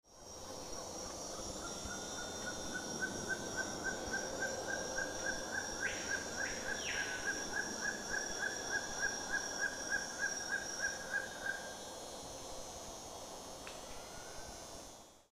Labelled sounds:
Grey-headed Kite (Leptodon cayanensis)
- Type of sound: song
- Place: near km26, road N1, Kourou, French Guiana
- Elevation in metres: 20
- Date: 2009-11-06 07:20